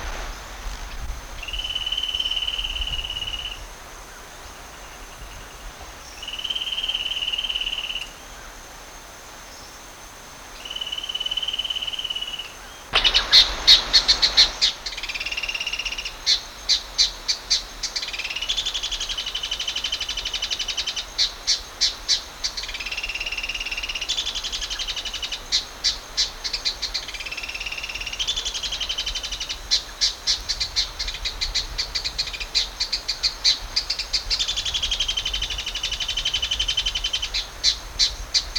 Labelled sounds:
Trilling Gnatwren (Ramphocaenus melanurus)